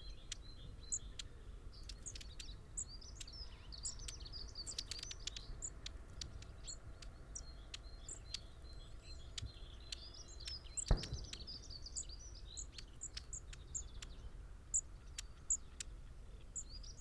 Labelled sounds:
Long-tailed Tit (Aegithalos caudatus)